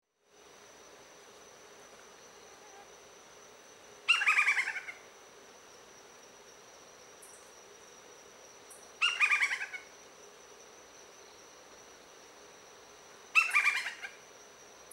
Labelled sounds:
Lineated Woodpecker (Dryocopus lineatus)
- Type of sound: song
- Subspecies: erythrops
- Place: Capanema, Capanema, Parana, Brazil
- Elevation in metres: 240
- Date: 2015-05-07 11:00